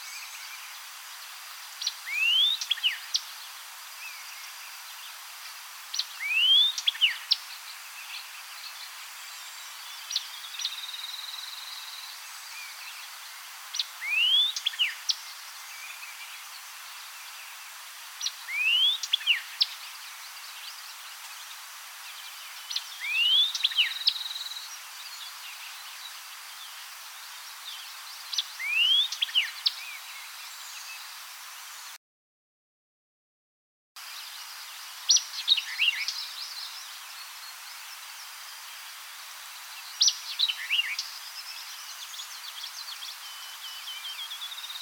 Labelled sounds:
White-eyed Vireo (Vireo griseus)
- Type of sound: song